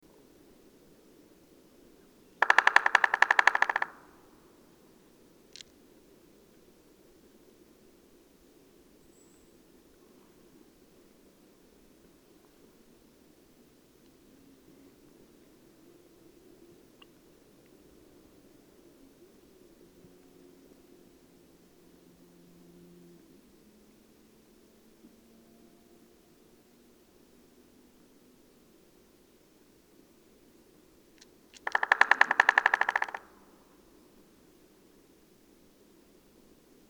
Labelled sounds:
Eurasian Three-toed Woodpecker (Picoides tridactylus)
- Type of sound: drumming
- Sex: male
- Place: Tivedens National Park, Västergötland, Sweden
- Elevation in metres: 170
- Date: 2013-10-06 07:46
- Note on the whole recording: Authentic break between drum estimates. No connecting cut